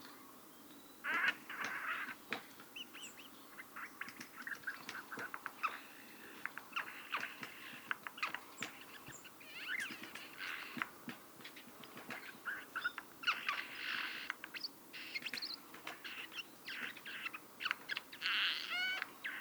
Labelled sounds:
Eurasian Jay (Garrulus glandarius)